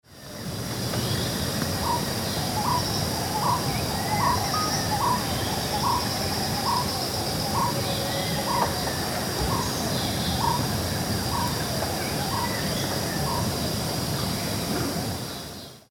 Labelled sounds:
Marbled Wood Quail (Odontophorus gujanensis)
- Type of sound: song
- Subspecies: buckleyi
- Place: Morona-Santiago: e-slope Cord. de Cutucú: Uuntsuants, Ecuador
- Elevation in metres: 1000
- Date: 2002-01-28 6:35